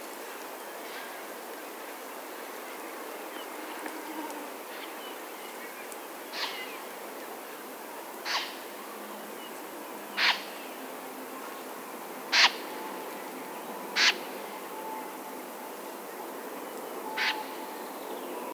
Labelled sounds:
Common Snipe (Gallinago gallinago)
- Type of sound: flight call
- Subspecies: gallinago
- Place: Wildenhainer Bruch, Sachsen, Germany
- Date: 2014-03-05